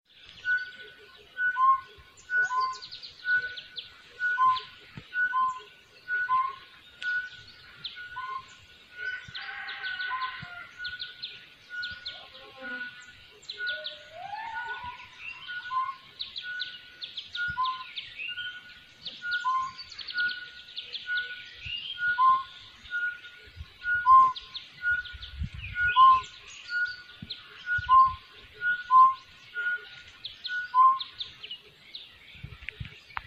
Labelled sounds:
Tropical Boubou (Laniarius major)
- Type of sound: duet, song
- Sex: female, male
- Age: adult
- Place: Loitokitok forest near the outward bound school, Kenya
- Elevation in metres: 1800
- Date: 2021-05-12 8:37
- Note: near the forest edge